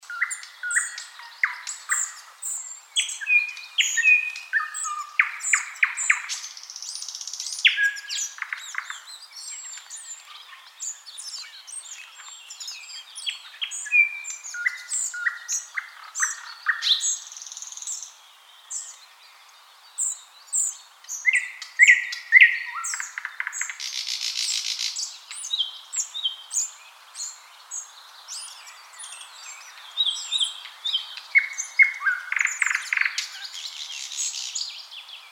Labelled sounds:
Thrush Nightingale (Luscinia luscinia)
- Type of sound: song
- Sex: male
- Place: Kõera, Pärnu maakond, Estonia
- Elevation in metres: 10
- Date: 2018-05-09 07:30